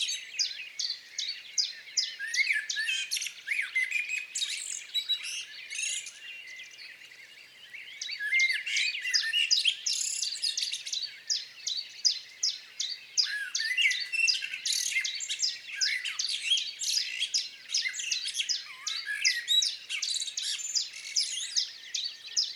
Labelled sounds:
Common Blackbird (Turdus merula)
- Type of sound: song